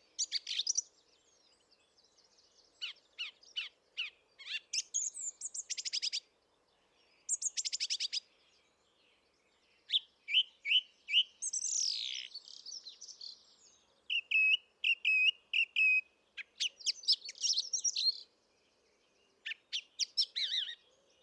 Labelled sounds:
Song Thrush (Turdus philomelos)